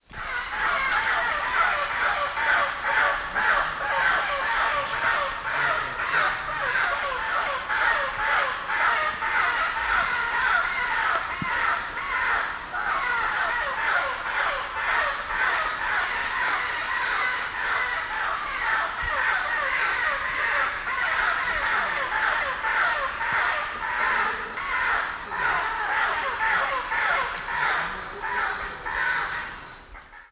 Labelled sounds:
Red-throated Caracara (Ibycter americanus)
- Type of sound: song
- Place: Rio Grande forest reserve, Bolívar, Venezuela
- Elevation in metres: 160
- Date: 2009-12-28 00:00